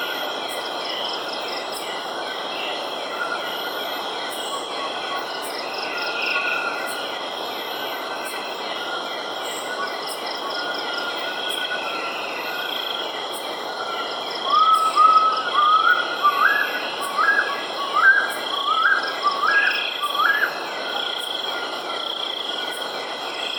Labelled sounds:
Oriental Bay Owl (Phodilus badius)
- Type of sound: song